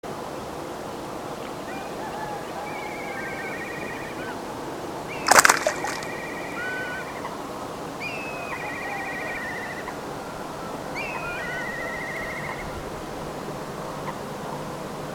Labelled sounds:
Black Kite (Milvus migrans)
- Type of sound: flight call
- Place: Kozlovskiy rayon, Chuvashia, Russian Federation
- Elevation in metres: 50
- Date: 2015-07-19 05:00